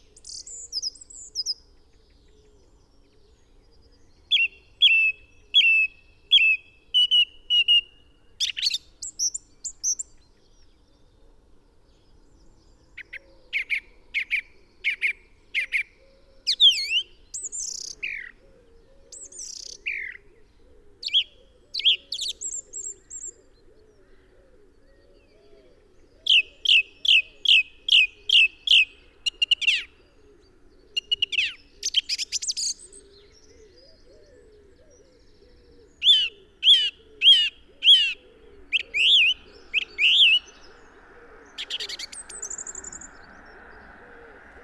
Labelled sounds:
Song Thrush (Turdus philomelos)
- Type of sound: song